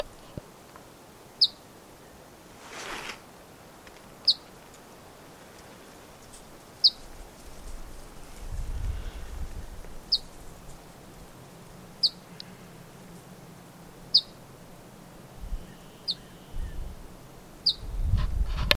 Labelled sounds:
Rufous-collared Sparrow (Zonotrichia capensis)
- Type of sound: call
- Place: Hotel Termales del Ruiz, Colombia
- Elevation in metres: 3400
- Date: 2016-02-02 07:30